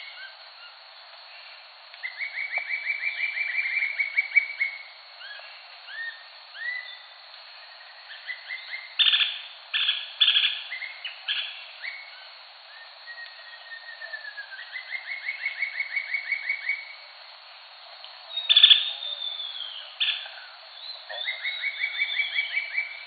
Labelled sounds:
White-eyed Attila (Attila bolivianus)
- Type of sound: song